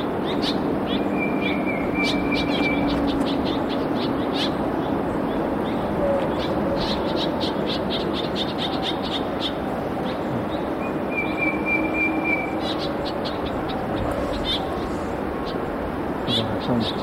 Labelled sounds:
Great Woodswallow (Artamus maximus)
- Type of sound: song